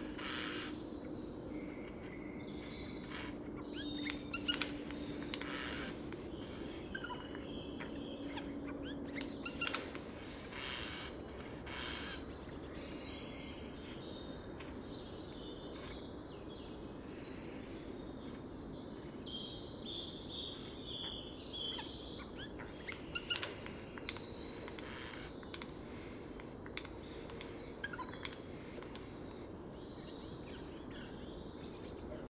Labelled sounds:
Eurasian Jay (Garrulus glandarius)
- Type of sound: song